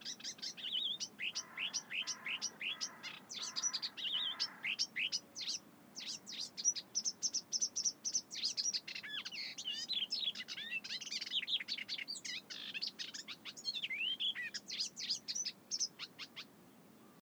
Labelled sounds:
Melodious Warbler (Hippolais polyglotta)
- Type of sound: song